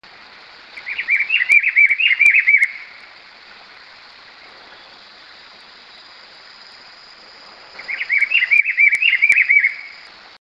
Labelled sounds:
Rufous-browed Peppershrike (Cyclarhis gujanensis)
- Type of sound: song
- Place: Fazenda Castanheiras (APA -Bororé - Colonia) São Paulo, SP, Brazil
- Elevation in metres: 760
- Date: 2009-02-18 09:30
- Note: spontaneous